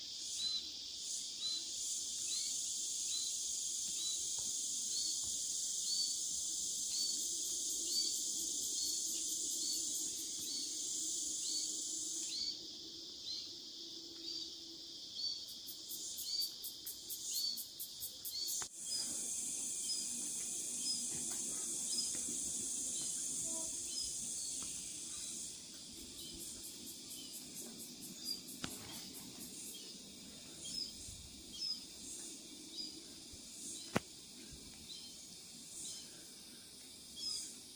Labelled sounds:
Glossy Black Cockatoo (Calyptorhynchus lathami)
- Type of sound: begging call